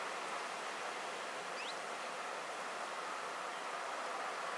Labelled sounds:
Common Chiffchaff (Phylloscopus collybita)
- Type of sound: call, nocturnal flight call
- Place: Bekemaheerd, Groningen, Groningen, Netherlands
- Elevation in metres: 0
- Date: 2023-03-25 01:00